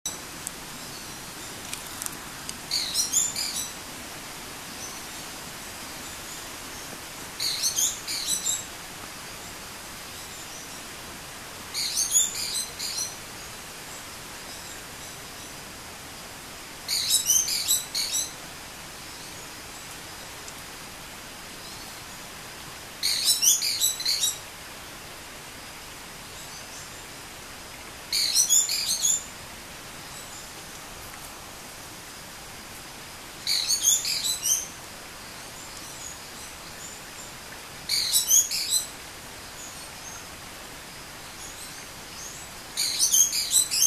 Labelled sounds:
Crested Ant Tanager (Habia cristata)
- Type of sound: call
- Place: Libano, Tolima, Colombia
- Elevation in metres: 1800
- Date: 2013-10-10 17:30